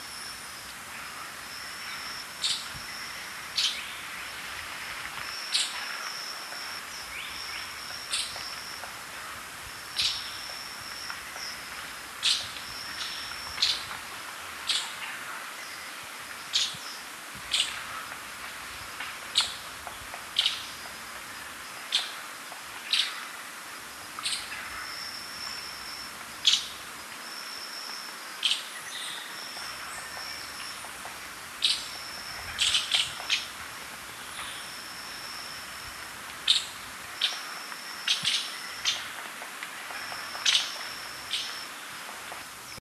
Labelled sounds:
Scalloped Antbird (Myrmoderus ruficauda)
- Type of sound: call